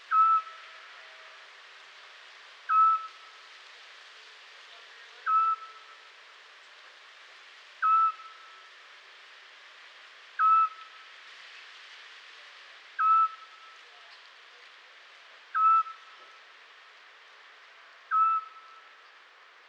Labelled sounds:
Eurasian Scops Owl (Otus scops)
- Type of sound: song